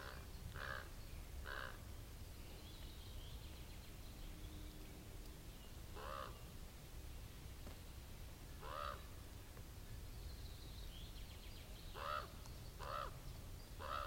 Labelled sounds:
Northern Raven (Corvus corax)